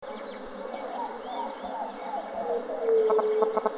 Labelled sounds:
Dark-billed Cuckoo (Coccyzus melacoryphus)
- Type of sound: song
- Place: Anhembi, São Paulo, Brazil
- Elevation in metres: 460
- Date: 2016-12-14 07:00